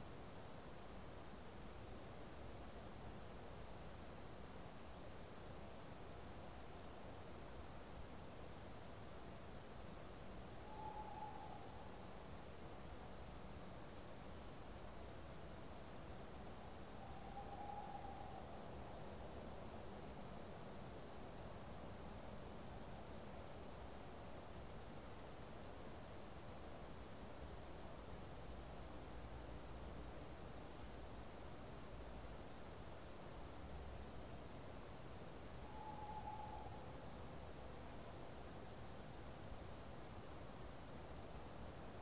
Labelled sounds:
Tawny Owl (Strix aluco)
- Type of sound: song